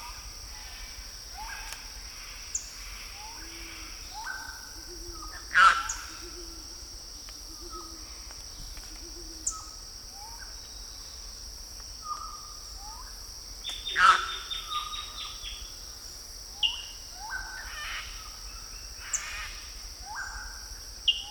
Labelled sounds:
Trumpet Manucode (Phonygammus keraudrenii)